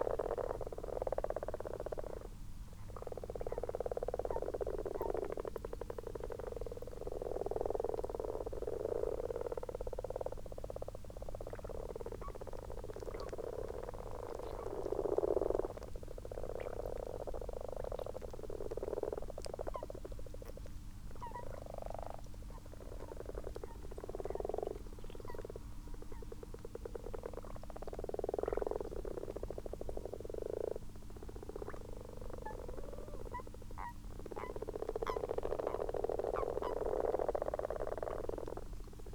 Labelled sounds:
Common Frog (Rana temporaria)
- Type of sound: advertisement call